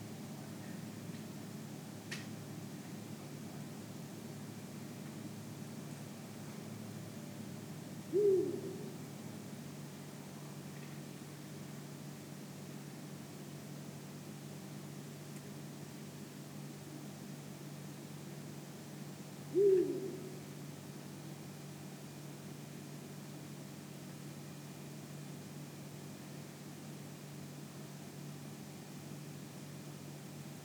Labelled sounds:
Eurasian Eagle-Owl (Bubo bubo)
- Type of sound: song